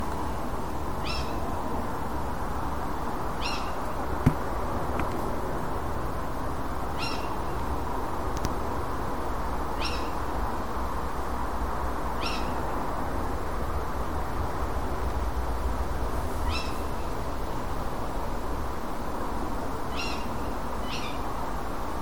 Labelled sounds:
Tawny Owl (Strix aluco)
- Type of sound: call
- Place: Home, Highland Council, Scotland, United Kingdom
- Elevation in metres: 70
- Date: 2022-08-21 01:00